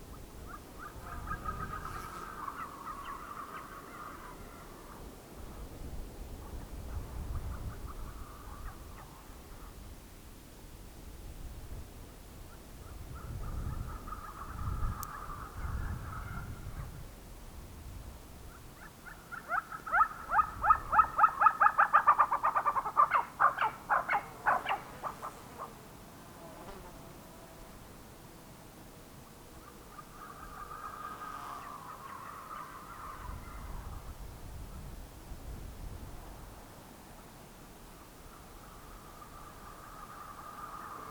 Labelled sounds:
Tibetan Snowcock (Tetraogallus tibetanus)
- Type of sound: call